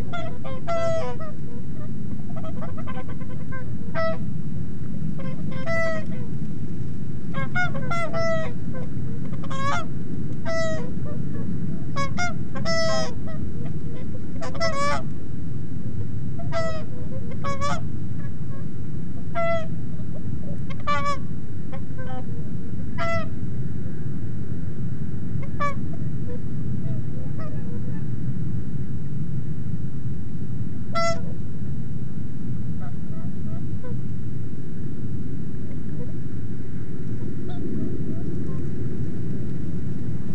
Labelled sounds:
Whooper Swan (Cygnus cygnus)
- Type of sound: nocturnal flight call